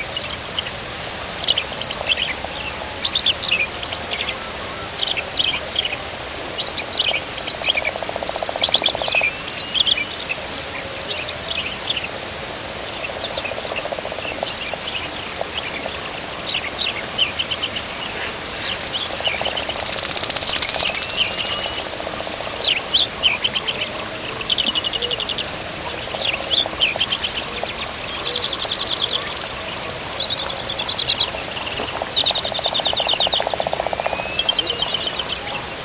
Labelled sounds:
Melodious Lark (Mirafra cheniana)
- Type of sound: song